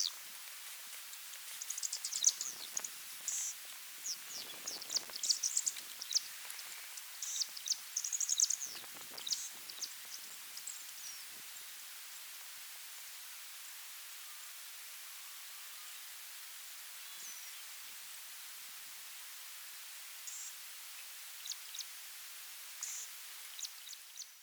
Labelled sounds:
Red-fronted Prinia (Prinia rufifrons)
- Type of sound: call, song
- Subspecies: rufifrons
- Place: Xadhig-Xadhig to Qori Jabley, Woqooyi Galbeed, Somaliland, Somalia
- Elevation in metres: 1100
- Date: 2014-04-04 10:45